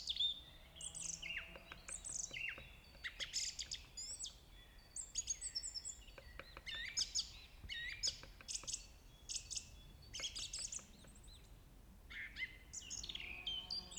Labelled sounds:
Song Thrush (Turdus philomelos)
- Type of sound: song